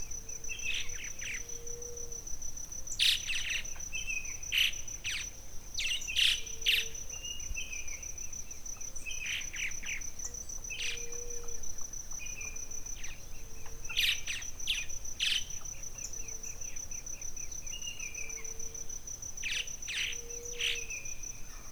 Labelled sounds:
Grey-breasted Martin (Progne chalybea)
- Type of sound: call
- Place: Canal do Camboatá, Niterói, Rio de Janeiro, Brazil
- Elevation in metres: 10
- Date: 2019-10-07 06:30